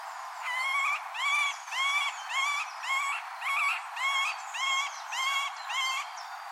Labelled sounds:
Middle Spotted Woodpecker (Dendrocoptes medius)
- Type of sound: song
- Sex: male
- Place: Huizen, Huizen, Noord-Holland, Netherlands
- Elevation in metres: 10
- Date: 2020-04-23 10:45
- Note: Near nest cavity